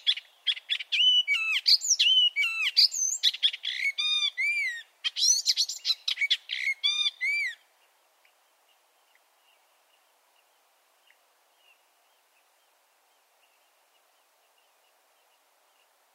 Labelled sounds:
Icterine Warbler (Hippolais icterina)
- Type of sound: song